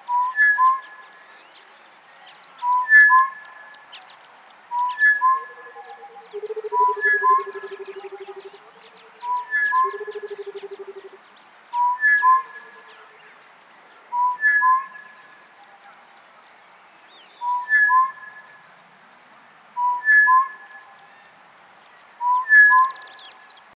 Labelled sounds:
Tropical Boubou (Laniarius major)
- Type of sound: call